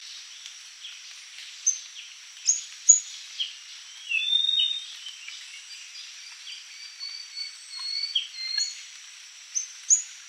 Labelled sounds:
Long-tailed Woodcreeper (Deconychura longicauda)
- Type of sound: song
- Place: Roura, Crique Saint-Georges, French Guiana
- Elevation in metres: 10
- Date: 2018-06-03 09:30